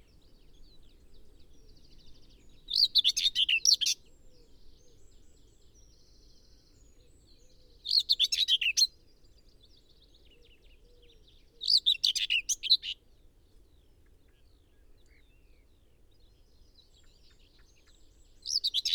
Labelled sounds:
Common Whitethroat (Curruca communis)
- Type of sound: song